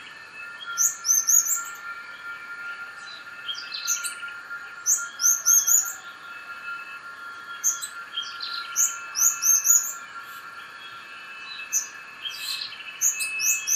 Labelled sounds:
Crowned Slaty Flycatcher (Griseotyrannus aurantioatrocristatus)
- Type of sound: song